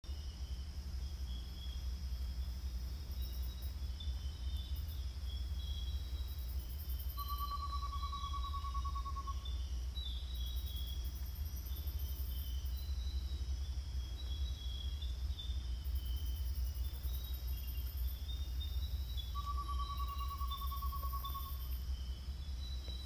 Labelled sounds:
Amazonian Pygmy Owl (Glaucidium hardyi)
- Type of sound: song
- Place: Centro de Investigación y Conservación de Río Los Amigos (CICRA), Peru
- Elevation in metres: 260